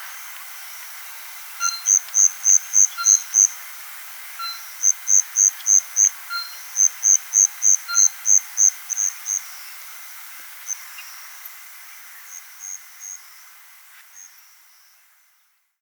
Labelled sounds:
Gambian Epauletted Fruit Bat (Epomophorus gambianus)
- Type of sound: social call